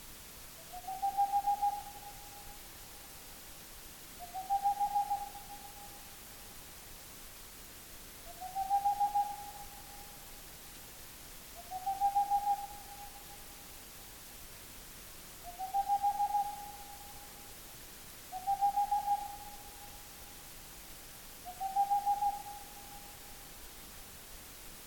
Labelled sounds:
Boreal Owl (Aegolius funereus)
- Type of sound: song